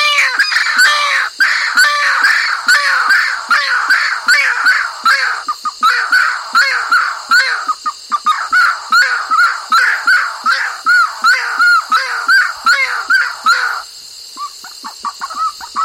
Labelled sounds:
Pale-vented Bush-hen (Amaurornis moluccana)
- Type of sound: call